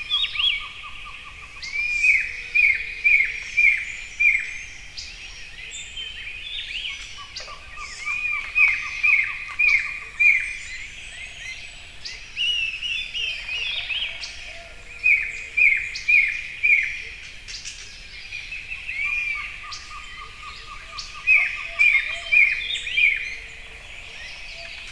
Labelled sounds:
Red-crowned Ant Tanager (Habia rubica)